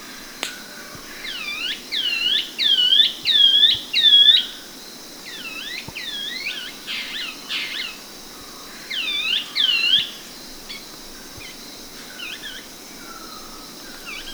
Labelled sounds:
Band-tailed Antwren (Myrmotherula urosticta)
- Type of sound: canto